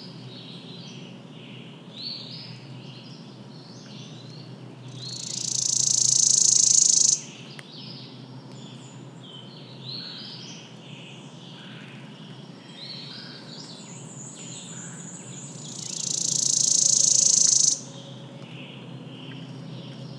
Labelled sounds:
Worm-eating Warbler (Helmitheros vermivorum)
- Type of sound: song